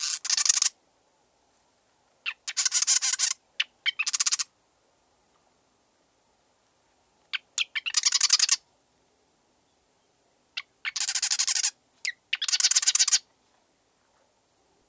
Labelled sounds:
Marsh Wren (Cistothorus palustris)
- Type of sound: song